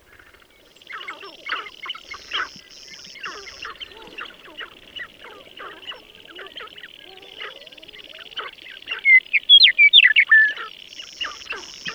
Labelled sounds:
Western Meadowlark (Sturnella neglecta)
- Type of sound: song